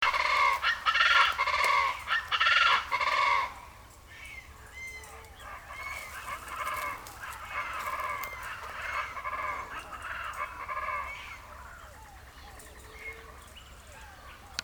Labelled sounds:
White-bellied Chachalaca (Ortalis leucogastra)
- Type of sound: song
- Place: La Guayaba, Isla Zacate Grande, Valle, Honduras
- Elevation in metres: 110
- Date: 2016-04-23 07:30